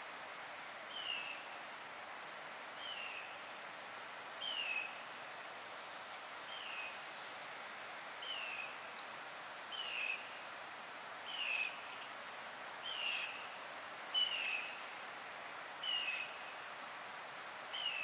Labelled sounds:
Common Tern (Sterna hirundo)